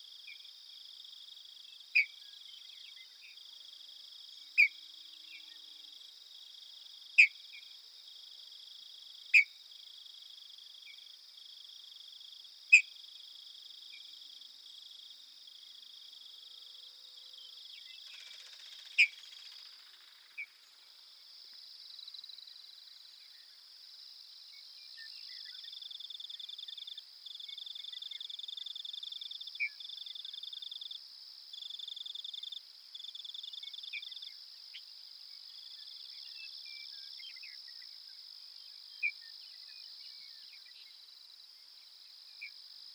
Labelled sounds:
Western Meadowlark (Sturnella neglecta)
- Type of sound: call